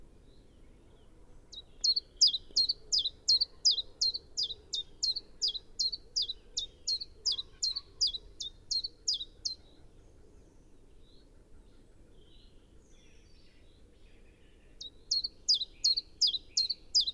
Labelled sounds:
Common Chiffchaff (Phylloscopus collybita)
- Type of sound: song
- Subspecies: collybita
- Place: Ryedale District, (near West Lutton), North Yorkshire, England, United Kingdom
- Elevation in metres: 100
- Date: 2019-04-14 06:38